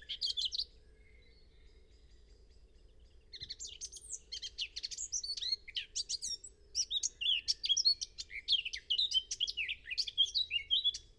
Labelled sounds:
Eurasian Blackcap (Sylvia atricapilla)
- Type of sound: song